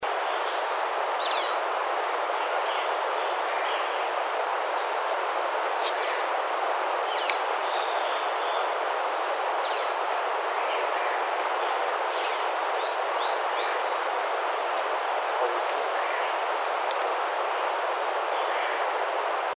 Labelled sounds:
Slaty Antwren (Myrmotherula schisticolor)
- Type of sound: call, song
- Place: Cock-of-the-Rock Lodge, San Pedro, Manu Rd, Cusco dept., Peru
- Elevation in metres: 1500
- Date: 2009-10-14 08:20
- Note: Calls and song from a female-plumaged bird (possibly an unseen male calling at one point) upslope from the road